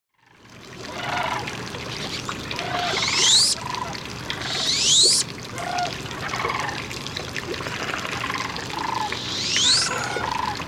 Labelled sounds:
Wood Duck (Aix sponsa)
- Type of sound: call
- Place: Albuquerque, NM, United States
- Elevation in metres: 1760
- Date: 2000-10-21
- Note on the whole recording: Ascending weeet calls from male Wood Ducks. Background birds are Sandhill Cranes and Mallards They were recorded during a delightfully soft rain at the Rio Grande Nature Center in Albuquerque, NM, on10/21/2000, at 2:49 pm